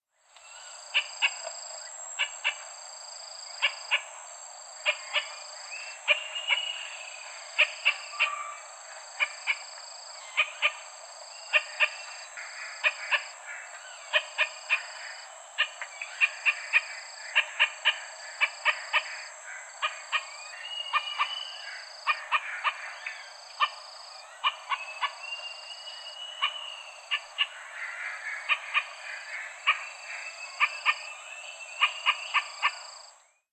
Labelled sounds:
Cabanis's Spinetail (Synallaxis cabanisi)
- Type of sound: song
- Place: Pilcopata area, Madre de Dios, Peru
- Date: 2009-07-29 14:00
- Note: ID certainty 100%. (Archiv. tape 546 side A track 114 seq. A)